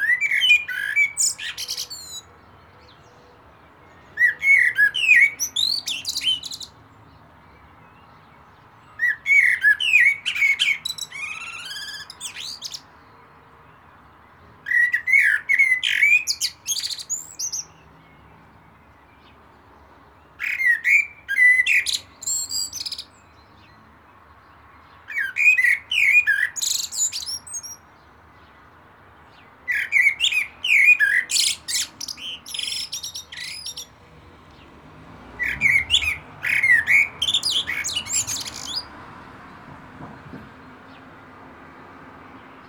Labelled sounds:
Common Blackbird (Turdus merula)
- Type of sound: song